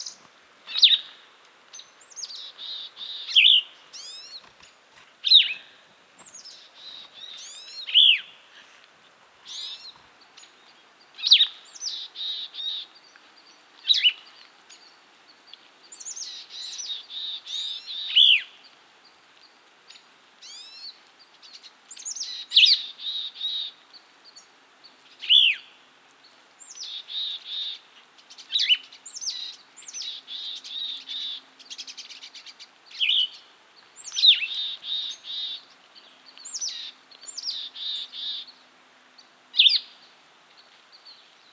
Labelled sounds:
Plumbeous Vireo (Vireo plumbeus)
- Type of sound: song